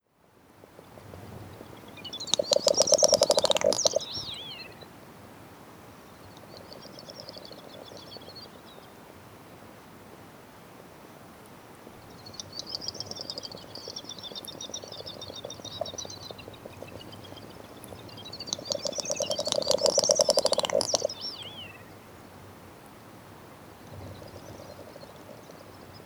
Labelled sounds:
Great Snipe (Gallinago media)
- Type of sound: song
- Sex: male
- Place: Rannu, Lääneranna Parish, Lääne maakond, Estonia
- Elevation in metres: 0
- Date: 2021-05-19 22:00
- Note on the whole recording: Location not exact for conservation purposes. HPF NR